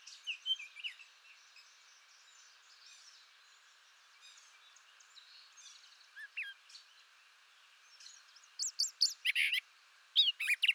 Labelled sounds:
Brown Thrasher (Toxostoma rufum)
- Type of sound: song